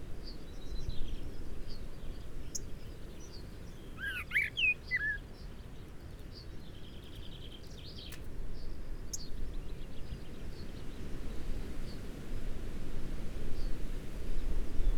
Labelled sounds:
Common Blackbird (Turdus merula)
- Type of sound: song